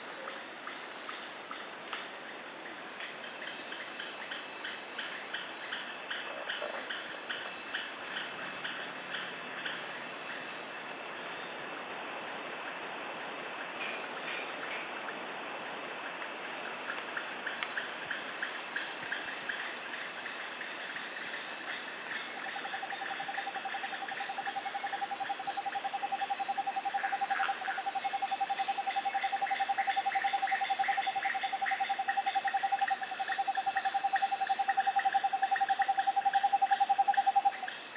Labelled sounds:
Black-capped Screech Owl (Megascops atricapilla)
- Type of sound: song